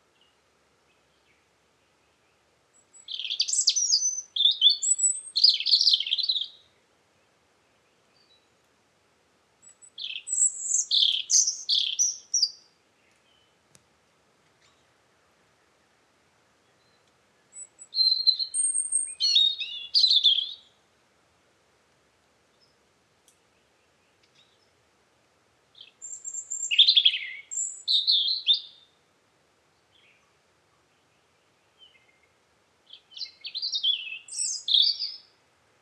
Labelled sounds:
European Robin (Erithacus rubecula)
- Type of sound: song